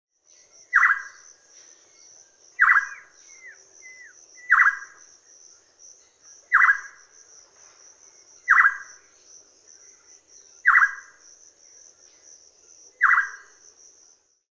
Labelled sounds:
Yellow-crowned Gonolek (Laniarius barbarus)
- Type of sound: song
- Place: Farasutu Forest, Gambia
- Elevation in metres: 10
- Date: 2018-06-20 08:30